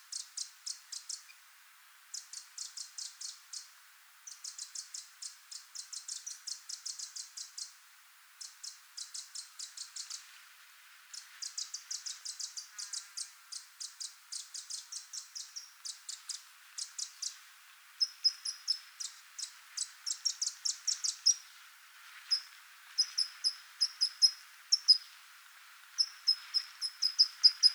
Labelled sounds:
Manipur Fulvetta (Fulvetta manipurensis)
- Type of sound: call